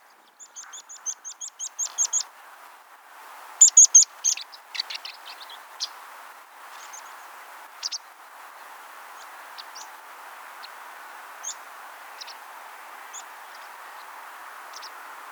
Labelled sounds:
Meadow Pipit (Anthus pratensis)
- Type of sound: call
- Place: Gemeinde Koblach (near Koblach), Feldkirch, Vorarlberg, Austria
- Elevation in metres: 420
- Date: 2021-03-20 09:15
- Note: from recording "Misthaufen - eisiger und windiger Morgen"